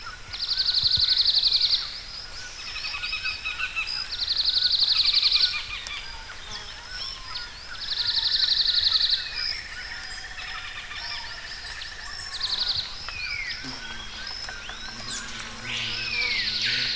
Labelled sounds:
Tooth-billed Wren (Odontorchilus cinereus)
- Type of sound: song
- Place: Rio Cristalino Jungle Lodge, Mato Grosso, Brazil
- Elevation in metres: 200
- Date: 2005-07-21 08:45
- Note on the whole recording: ID certainty 100%. (Archiv. tape 372 side A track 19 seq. A)